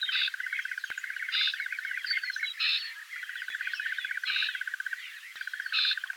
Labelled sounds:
Common Whitethroat (Curruca communis)
- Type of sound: alarm call
- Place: City of Matlosana, Southern DC, North West, South Africa
- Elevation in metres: 1400
- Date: 2020-03-16 07:00
- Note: Bird calling from bush